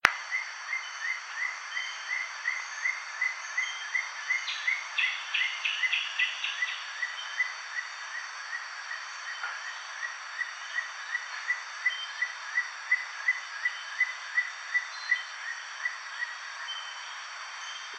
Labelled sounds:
Spotted Puffbird (Bucco tamatia)
- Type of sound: song
- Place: Kourou, crique Couy, French Guiana
- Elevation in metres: 10
- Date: 2018-04-06 18:30